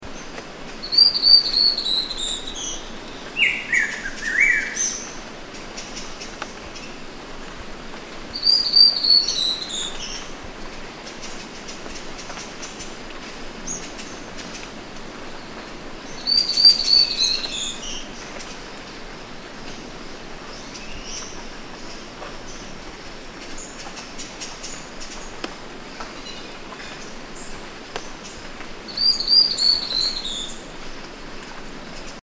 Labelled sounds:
Squamate Antbird (Myrmoderus squamosus)
- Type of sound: canto
- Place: Trilha dos Tucanos, Tapirai, São Paulo, Brazil
- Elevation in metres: 730
- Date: 2016-05-16 07:15